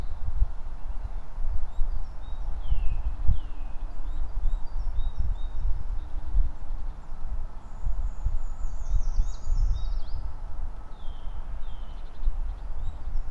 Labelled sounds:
Eurasian Nuthatch (Sitta europaea)
- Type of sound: call
- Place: Berlin, Berlin, Germany
- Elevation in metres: 40
- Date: 2017-03-08 15:00